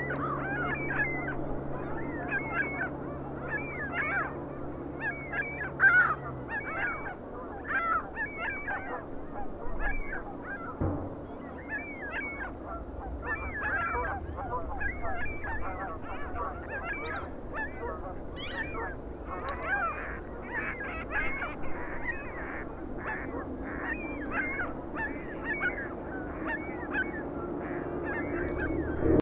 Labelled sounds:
Ring-billed Gull (Larus delawarensis)
- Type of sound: call